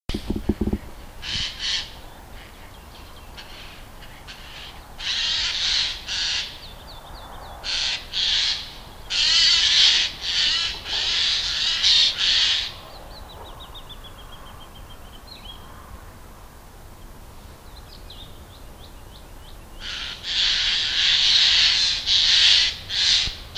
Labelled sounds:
Eurasian Jay (Garrulus glandarius)
- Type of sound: call
- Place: Parentis-en-Born, Landes forest, Aquitaine, France
- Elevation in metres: 40
- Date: 2016-03-01 11:30
- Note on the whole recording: Two or three jays (or more) were calling loudly in a thick patch of young pines, probably fighting or displaying. It was impossible to see them. Patches of young pines interspersed with cleared areas